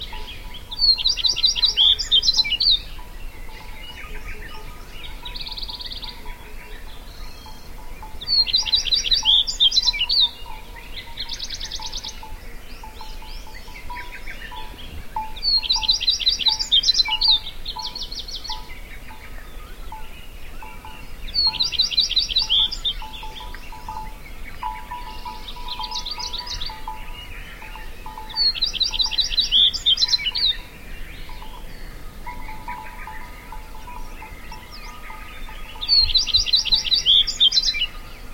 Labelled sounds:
Yellow-throated Bunting (Emberiza elegans)
- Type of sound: song
- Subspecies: elegantula
- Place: Hunan province Hu Ping Shan, China
- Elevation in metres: 1500
- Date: 2010-05-25